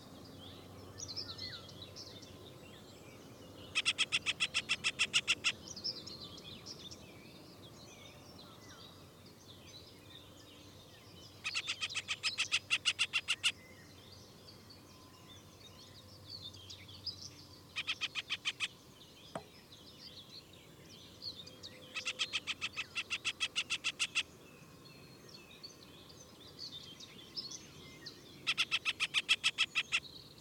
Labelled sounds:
Hen Harrier (Circus cyaneus)